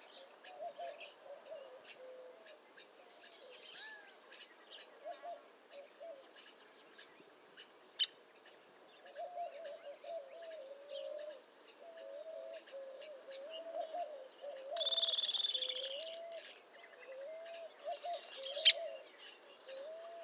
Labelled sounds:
Ladder-backed Woodpecker (Dryobates scalaris)
- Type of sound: call